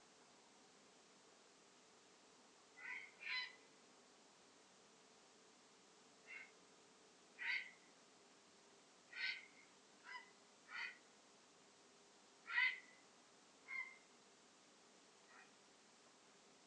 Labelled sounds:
Grey Heron (Ardea cinerea)
- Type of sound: flight call, nocturnal flight call
- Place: Nijmegen, Nijmegen, Gelderland, Netherlands
- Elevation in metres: 30
- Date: 2020-09-15 01:10